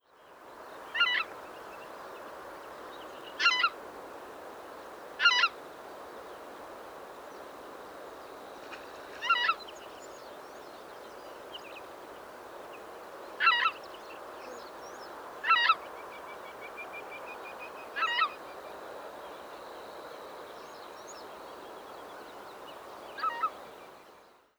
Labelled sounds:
Greater White-fronted Goose (Anser albifrons)
- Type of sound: flight call
- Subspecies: albifrons
- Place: Aardlapalu, Kastre Rural Municipality, Tartu maakond, Estonia
- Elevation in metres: 30
- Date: 2021-05-06 08:30